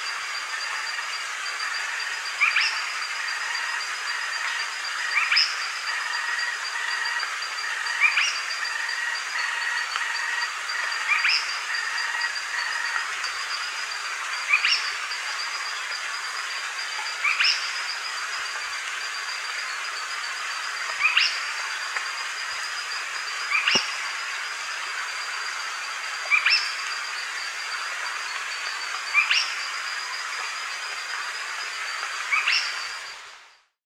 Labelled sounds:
Tatama Tapaculo (Scytalopus alvarezlopezi)